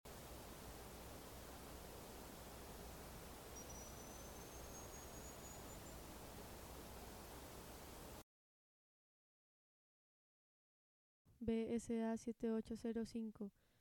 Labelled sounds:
Barred Fruiteater (Pipreola arcuata)
- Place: La Cristalina, Colombia
- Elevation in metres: 3100
- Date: 2002-02-21